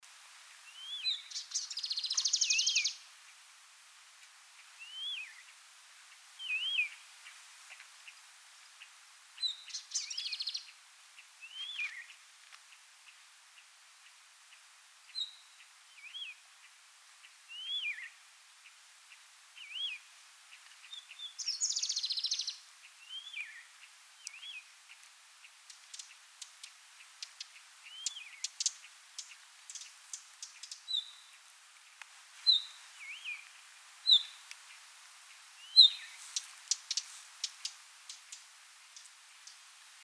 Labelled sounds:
Palestine Sunbird (Cinnyris osea)
- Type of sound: call, song
- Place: Tanomah, Aseer Province, Saudi Arabia
- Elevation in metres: 2300
- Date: 2014-01-24 07:30